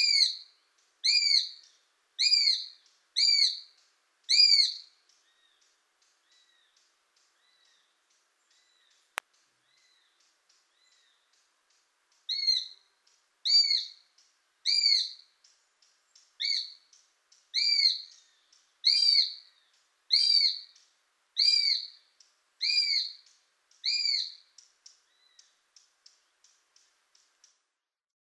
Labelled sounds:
Eurasian Sparrowhawk (Accipiter nisus)
- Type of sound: begging call